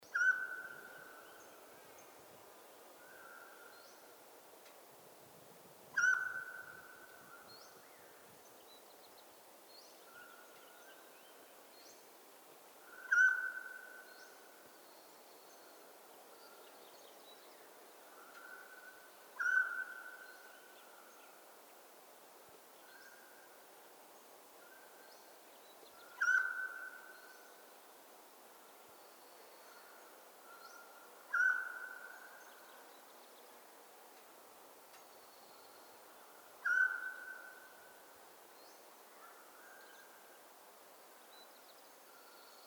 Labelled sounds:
Mountain Quail (Oreortyx pictus)
- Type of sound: song
- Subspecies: confinis
- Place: La Corona Arriba, Sierra San Pedro Martir, Baja California, Mexico
- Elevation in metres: 2400
- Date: 2006-05-10
- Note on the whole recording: song or perhaps what I would call advertising call in other quail